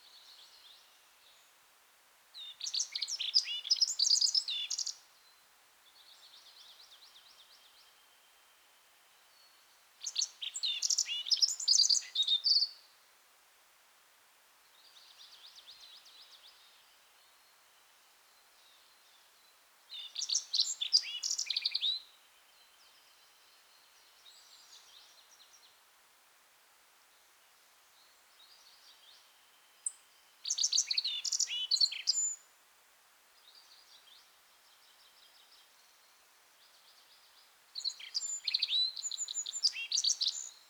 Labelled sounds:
Black-faced Bunting (Emberiza spodocephala)
- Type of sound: song